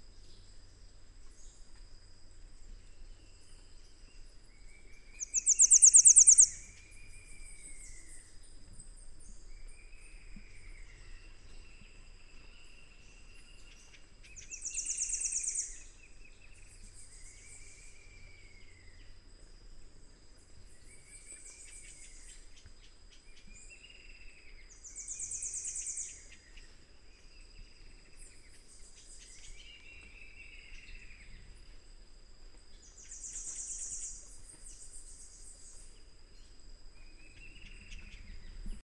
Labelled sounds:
Temminck's Seedeater (Sporophila falcirostris)
- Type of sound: song